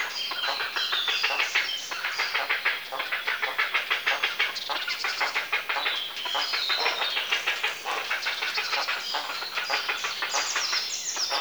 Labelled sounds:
Grey Heron (Ardea cinerea)